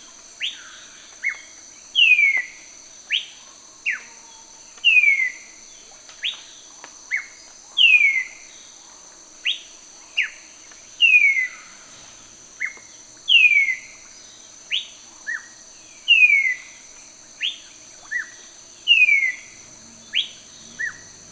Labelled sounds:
Horsfield's Babbler (Malacocincla sepiaria)
- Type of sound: song